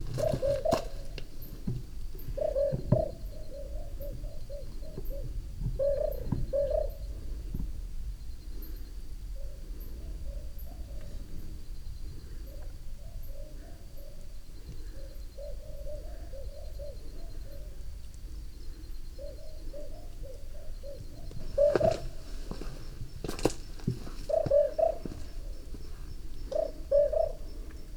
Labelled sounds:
Russet-crowned Motmot (Momotus mexicanus)
- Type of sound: song
- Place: canyon del sabino Santa María Tecomavaca, Santa María Tecomavaca, Oaxaca, Mexico
- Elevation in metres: 650
- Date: 2022-08-04 06:39
- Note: wildronics mono amplified TAscam Dr05